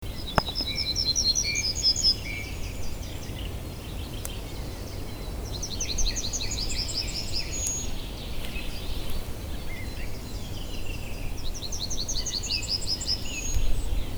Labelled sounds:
Yellowhammer (Emberiza citrinella)
- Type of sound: call, song
- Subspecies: erythrogenys
- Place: Bavlinskiy rayon, Respublika Tatarstan, Russian Federation
- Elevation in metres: 240
- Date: 2016-05-03 03:30